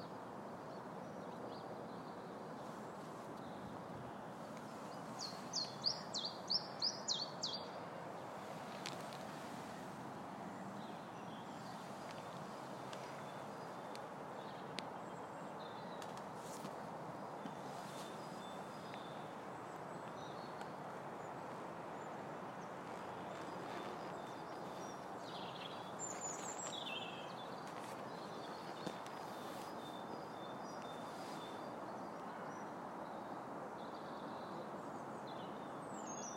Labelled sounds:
Common Chiffchaff (Phylloscopus collybita)